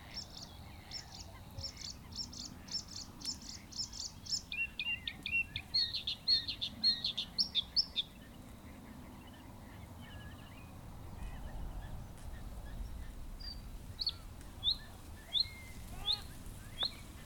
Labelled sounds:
Bluethroat (Luscinia svecica)
- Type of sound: song